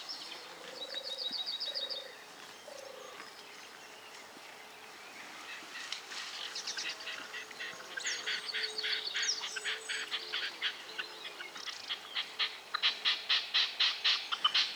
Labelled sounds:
Red-legged Partridge (Alectoris rufa)
- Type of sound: song